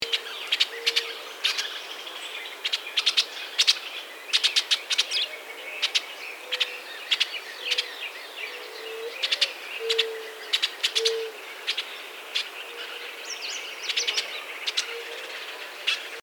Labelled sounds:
Orchard Oriole (Icterus spurius)
- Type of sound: call
- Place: Two Buttes SWA, Baca Co., Colorado, United States
- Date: 2008-05-20 10:00